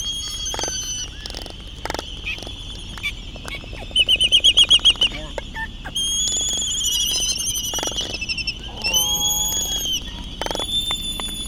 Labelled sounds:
Laysan Albatross (Phoebastria immutabilis)